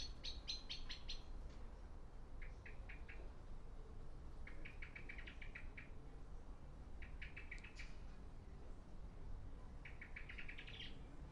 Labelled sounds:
Common Blackbird (Turdus merula)
- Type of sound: call